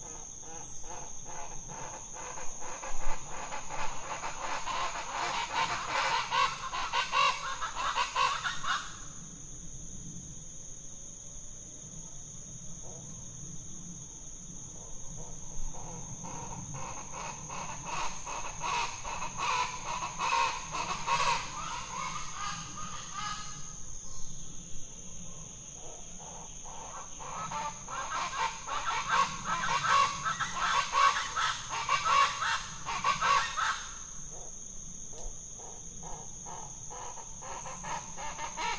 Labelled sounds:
Chestnut-winged Chachalaca (Ortalis garrula)